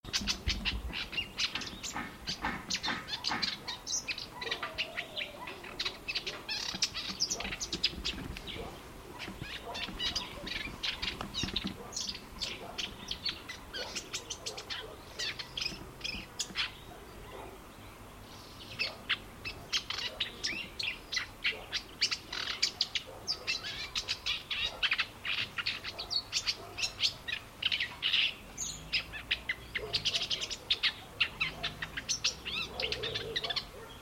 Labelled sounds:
Marsh Warbler (Acrocephalus palustris)
- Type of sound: song
- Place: Grahamstown, Western District, Eastern Cape, South Africa
- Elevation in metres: 600
- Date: 2016-01-12 08:00
- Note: Bird seen very briefly in very thick entanglement of creepers and shrubs in a suburban garden in the early morning in summer